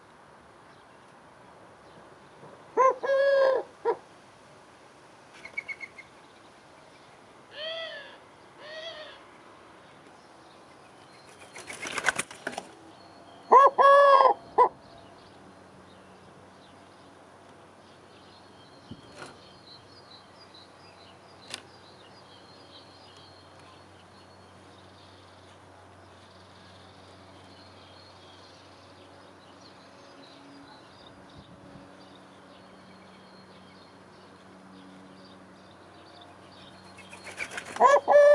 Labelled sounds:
Eurasian Collared Dove (Streptopelia decaocto)